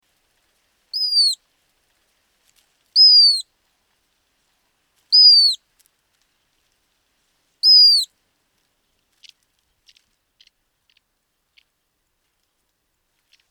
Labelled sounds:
Mouse-colored Thistletail (Asthenes griseomurina)
- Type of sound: call
- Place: Acanama, Loja, Ecuador
- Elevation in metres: 3000
- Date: 2013-02-01 09:50
- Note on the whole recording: natural vocalizations; calls from a bird in a large patch of bamboo surrounded by pastures. I suspect I was near a nest, since just before making this recording I heard some birds begging, and this individual seemed highly agitated